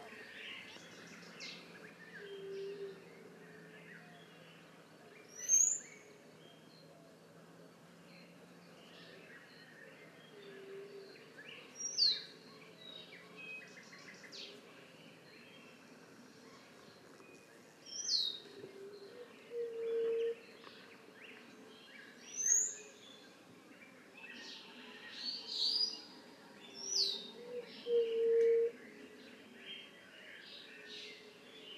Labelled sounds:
Mangrove Cuckoo (Coccyzus minor)
- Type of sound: call